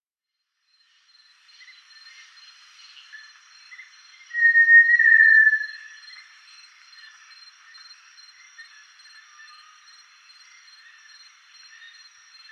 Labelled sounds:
Little Tinamou (Crypturellus soui)
- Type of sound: song
- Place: Nirgua area, San Felipe, Venezuela
- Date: 2007-08-15 18:30
- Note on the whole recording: ID certainty 100%. (Archiv. tape 511 side A track 126 seq. A)